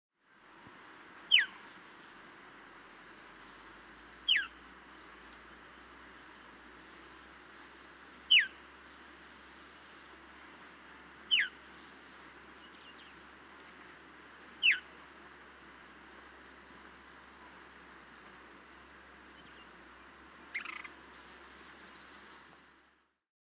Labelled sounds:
Swainson's Sparrow (Passer swainsonii)
- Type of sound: call
- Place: Jemma Valley, Ethiopia
- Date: 2015-12-01 17:00